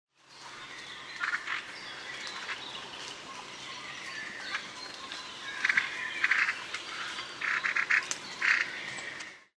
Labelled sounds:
Terrestrial Brownbul (Phyllastrephus terrestris)